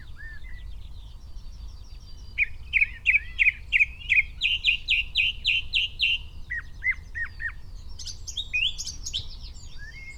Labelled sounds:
Song Thrush (Turdus philomelos)
- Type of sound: song